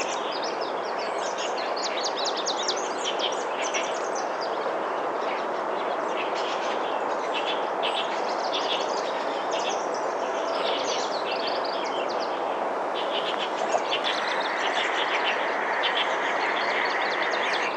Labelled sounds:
Pallas's Leaf Warbler (Phylloscopus proregulus)
- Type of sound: song